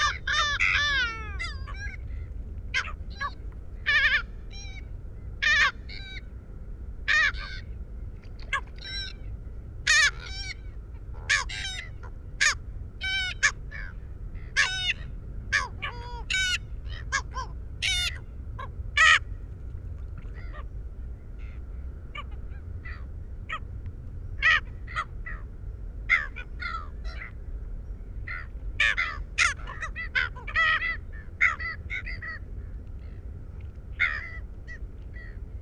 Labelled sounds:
Slender-billed Gull (Chroicocephalus genei)
- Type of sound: call